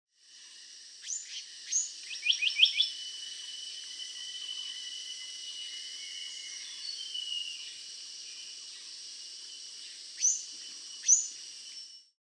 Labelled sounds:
Black-naped Monarch (Hypothymis azurea)